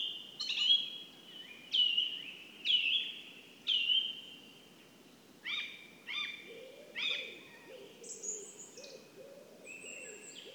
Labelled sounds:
Song Thrush (Turdus philomelos)
- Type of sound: song